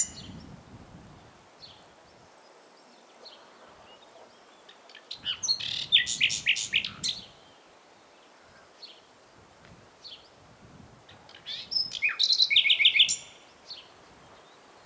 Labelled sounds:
Common Nightingale (Luscinia megarhynchos)
- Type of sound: song